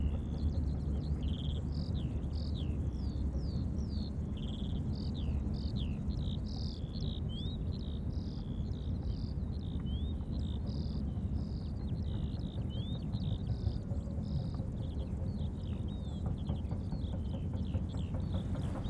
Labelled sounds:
Eurasian Skylark (Alauda arvensis)
- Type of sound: song
- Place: Mykolaiv, Mykolaivs'kyi district, Lviv Oblast, Ukraine
- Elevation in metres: 340
- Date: 2023-07-05 11:00